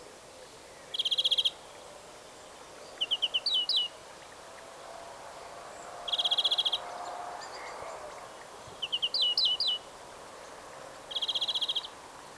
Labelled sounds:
European Greenfinch (Chloris chloris)
- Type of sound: song
- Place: Terrington St Clement, Norfolk, United Kingdom
- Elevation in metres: 0
- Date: 2019-07-03 07:00